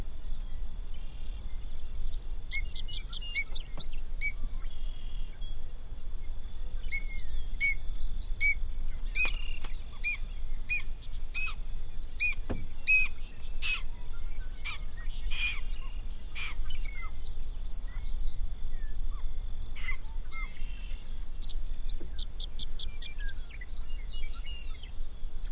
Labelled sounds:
Swainson's Hawk (Buteo swainsoni)
- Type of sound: call
- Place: Prowers County, Colorado, United States
- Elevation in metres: 1000
- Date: 2005-06-11 17:30
- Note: copulating pair